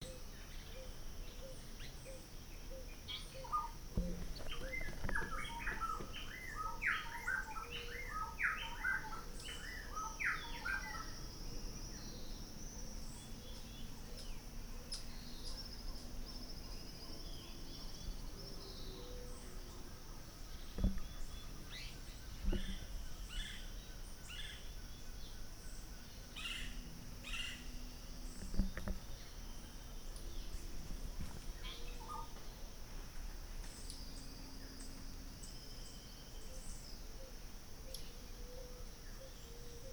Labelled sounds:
Black-bellied Wren (Pheugopedius fasciatoventris)
- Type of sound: song
- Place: San Francisco Nature Reserve, Torti, Panama
- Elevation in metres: 320
- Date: 2017-02-22 07:08
- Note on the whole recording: Full song at 0:05. Little foraging songs at 0:31, 1:30, 2:10, 3:16, 3:29. Compare the more-frequent singing of the little foraging songs by the Black-bellied Wren in XC356936